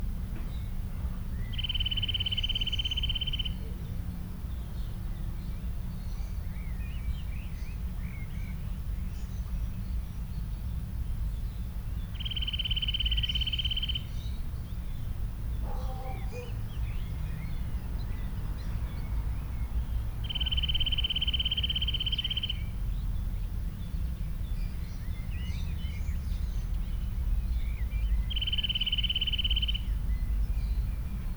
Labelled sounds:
Eurasian Nuthatch (Sitta europaea)
- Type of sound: song
- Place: Brenzone (near Brenzone sul Garda), Provincia di Verona, Veneto, Italy
- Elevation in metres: 160
- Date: 2017-03-18 15:45